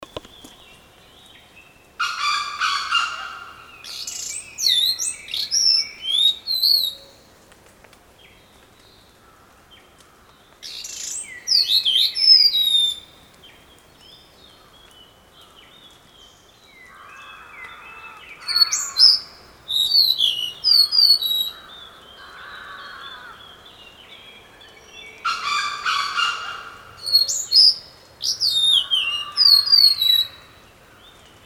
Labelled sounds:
Nilgiri Blue Robin (Sholicola major)
- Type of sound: song
- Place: Ooty, Nilgiris, Tamil Nadu, India
- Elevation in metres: 2200
- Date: 2015-04-15 07:00
- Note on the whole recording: Location close to Ooty town centre: Cairn Hill(??)